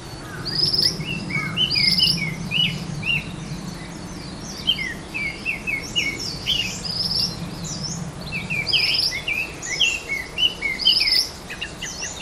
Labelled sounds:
Japanese Thrush (Turdus cardis)
- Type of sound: song